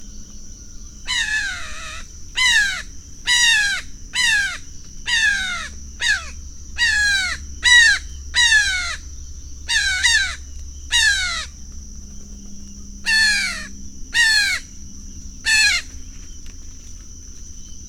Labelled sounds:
Brown Jay (Psilorhinus morio)
- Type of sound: call
- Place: Ixhuatlán del Sureste, Veracruz, Mexico
- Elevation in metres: 30
- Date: 2013-07-14 10:00
- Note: Tascam DR05 et Parabole Telinga mono - Mexico, Ixhuatlán del Sureste, Veracruz, 14/07/2013. Normalized with Audacity